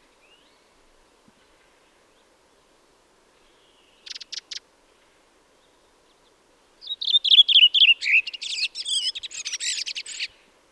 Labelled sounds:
Redwing (Turdus iliacus)